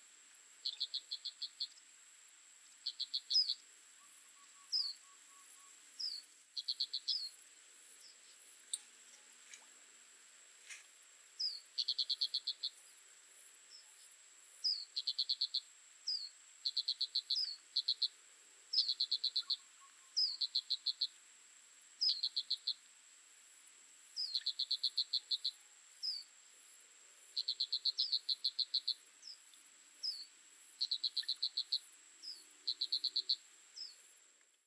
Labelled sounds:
Plain Prinia (Prinia inornata)